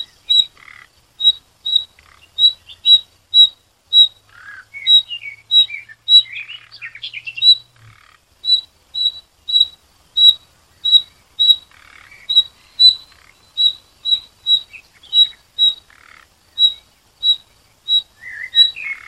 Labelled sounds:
Common Nightingale (Luscinia megarhynchos)
- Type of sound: call